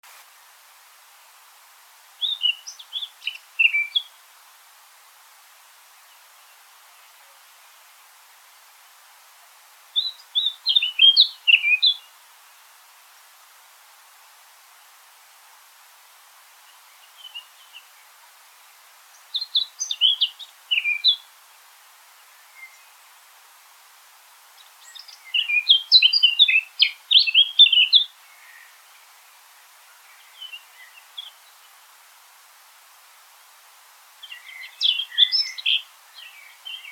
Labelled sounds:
Eurasian Blackcap (Sylvia atricapilla)
- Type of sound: song
- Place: Augsburg, Hugenotten Weg -7brusta.nihol, Germany
- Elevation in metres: 500
- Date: 2017-05-16 17:00
- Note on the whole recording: in mixed forest -- sound was trapped -habi-{cree} .... [most probably recorded with chin. 'shmci recorder'] .. fastened at a bush near a little creek ... No bird seen!!